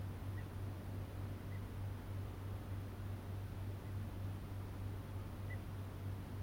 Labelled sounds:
Eurasian Coot (Fulica atra)
- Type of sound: nocturnal flight call
- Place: Trédrez-Locquémeau, Côtes-d'Armor, Bretagne, France
- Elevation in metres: 10
- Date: 2020-03-23 02:00